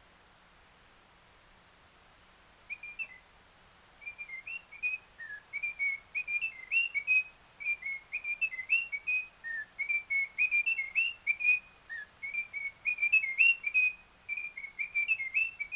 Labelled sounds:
Munchique Wood Wren (Henicorhina negreti)
- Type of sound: song